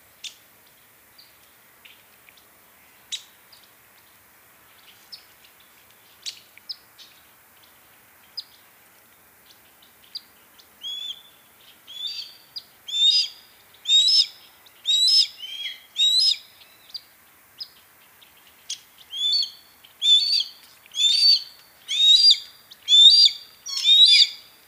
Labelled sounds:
Harris's Hawk (Parabuteo unicinctus)
- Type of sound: call